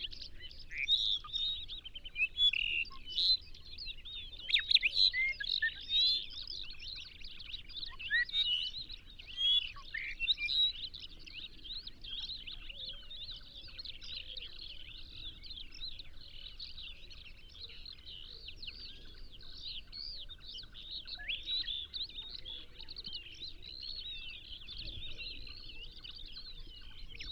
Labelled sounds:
Dupont's Lark (Chersophilus duponti)
- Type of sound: song